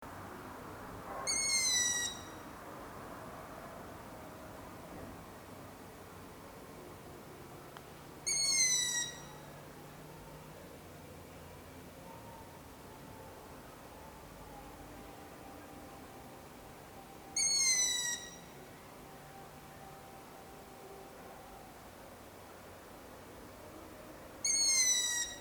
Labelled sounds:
Long-eared Owl (Asio otus)
- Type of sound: begging call
- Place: Alfonsine, Provincia di Ravenna, Emilia-Romagna, Italy
- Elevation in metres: 6
- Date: 2017-07-09 22:00